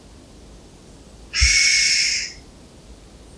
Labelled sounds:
Yellow-throated Woodpecker (Piculus flavigula)
- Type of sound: call
- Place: Guarau, Peruibe, Sao Paulo, Brazil
- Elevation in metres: 10
- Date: 2018-07-12 17:00